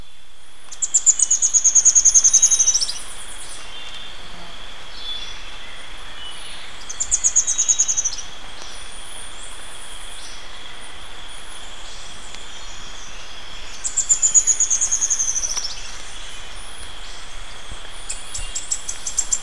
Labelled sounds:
Red-faced Spinetail (Cranioleuca erythrops)
- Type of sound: call, song
- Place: Parque Regional Barbas-Bremen, Filandia, Quindio. Sector Bremen-La Popa, Colombia
- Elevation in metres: 1800
- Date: 2007-11-05 06:45
- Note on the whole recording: OHM002A 0500. Un individuo en Borde de bosque, desplazándose en ramas de pino. 20m del mic. Bosque montano bajo. Vocalización natural